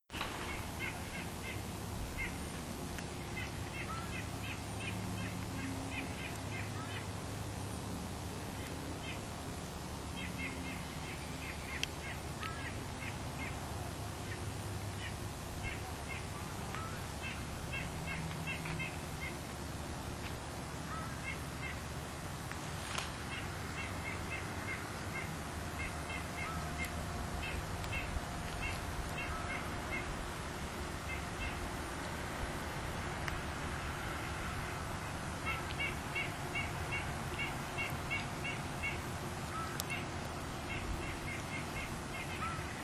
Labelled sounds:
White-breasted Nuthatch (Sitta carolinensis)
- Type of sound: call
- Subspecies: carolinensis
- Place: My old yard, Ossining, New York, United States
- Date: 2011-08-15 17:45